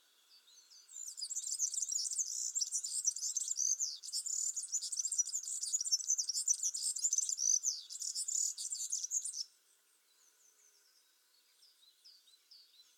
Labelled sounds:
European Serin (Serinus serinus)
- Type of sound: call, song
- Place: Raizeux, Yvelines, Île-de-France, France
- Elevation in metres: 130
- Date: 2022-04-20 13:00